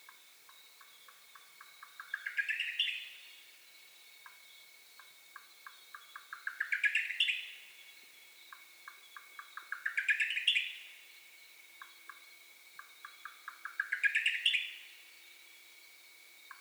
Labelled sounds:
Buff-collared Nightjar (Antrostomus ridgwayi)
- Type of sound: song